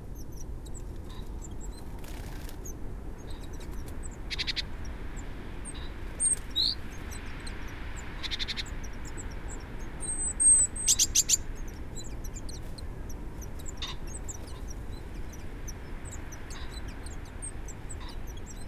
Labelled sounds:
Great Tit (Parus major)
- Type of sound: call